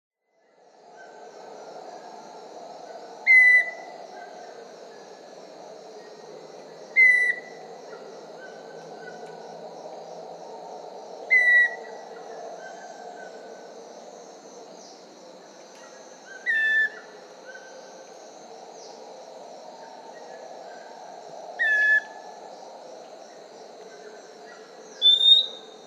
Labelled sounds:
Southern Nightingale-Wren (Microcerculus marginatus)
- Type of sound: song
- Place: Parauapebas, Parauapebas, Pará, Brazil
- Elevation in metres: 700
- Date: 2015-07-15 19:00